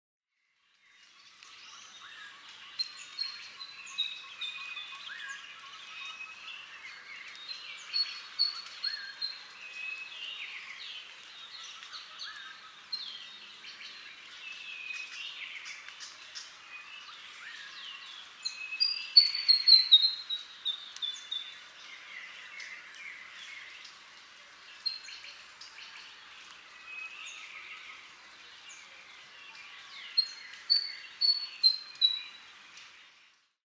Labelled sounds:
Olive Sunbird (Cyanomitra olivacea)
- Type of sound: song
- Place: Dlinza Forest Nature Reserve, Kwazulu-Natal, South Africa
- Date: 2014-11-01 06:00